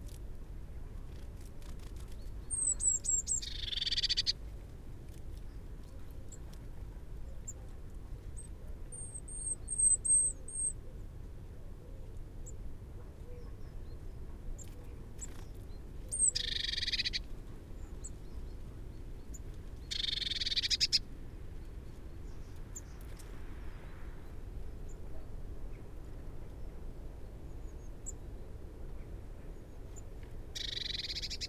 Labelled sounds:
Eurasian Blue Tit (Cyanistes caeruleus)
- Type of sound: call